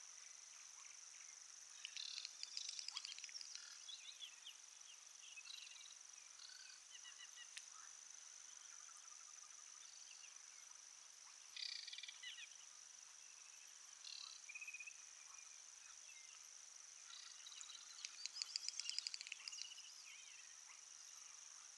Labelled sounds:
Great Snipe (Gallinago media)
- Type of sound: song
- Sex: male
- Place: Lawki Swamp, Biebrza NP, Gm. Trzcianne, moniecki, podlaskie, Poland
- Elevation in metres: 100
- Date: 2020-06-17 2:30